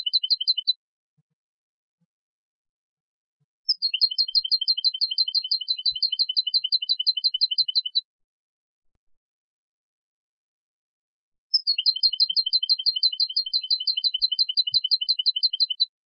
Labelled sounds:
European Goldfinch (Carduelis carduelis)
- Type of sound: song